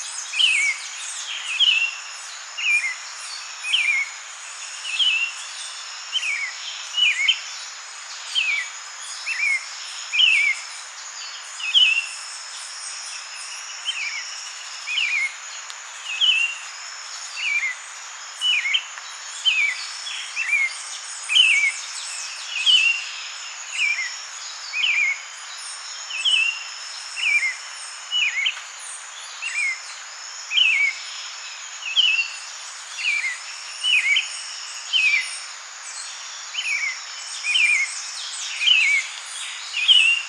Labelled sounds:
Dagua Thrush (Turdus daguae)
- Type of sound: song
- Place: Playa de Oro, Esmeraldas Province, Ecuador
- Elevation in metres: 160
- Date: 2012-03-23 06:14
- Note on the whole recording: dawn song of an unseen bird in the canopy - quite possibly the same bird as in Andrew Spencer's recording XC96599 recorded at the same place a month before